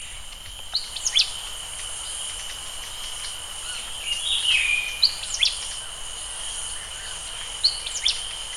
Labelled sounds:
White-lored Euphonia (Euphonia chrysopasta)